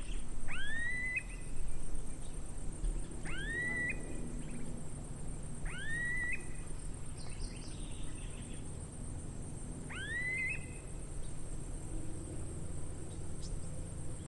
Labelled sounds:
Smooth-billed Ani (Crotophaga ani)
- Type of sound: song